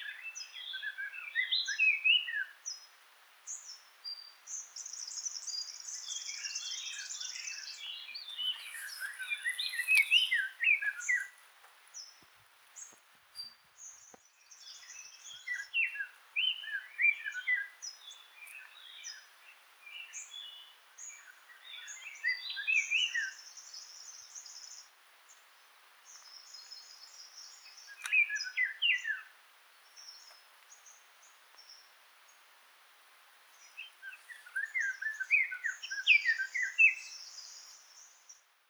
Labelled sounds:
African Hill Babbler (Sylvia abyssinica)
- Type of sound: song